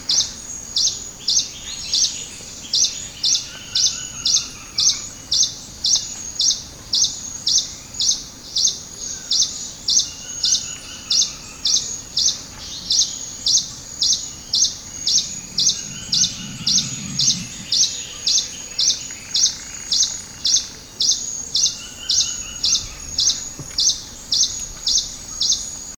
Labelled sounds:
Long-billed Hermit (Phaethornis longirostris)
- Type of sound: song